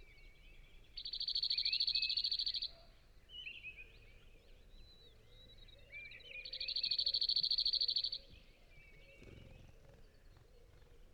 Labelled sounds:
Cirl Bunting (Emberiza cirlus)